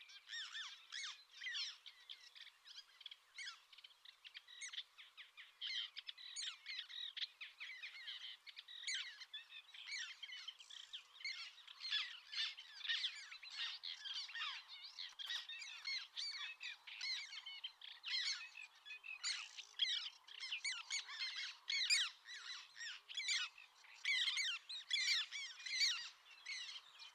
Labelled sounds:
Black Tern (Chlidonias niger)